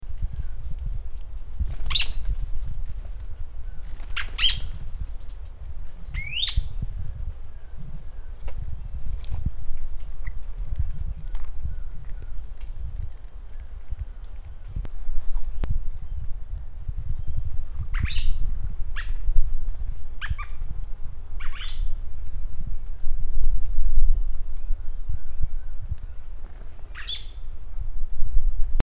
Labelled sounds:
Chestnut-capped Piha (Lipaugus weberi)
- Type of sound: just calls?
- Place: Finca Costa Rica, Amalfi, Antioquia, Colombia
- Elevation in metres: 1800
- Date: 2008-02-07 09:45
- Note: Same bird, same situation. What we hear here are, I think, the 'gluck' call, a song or the 'aggressive cu-whee' call, but forgive me if I am wrong!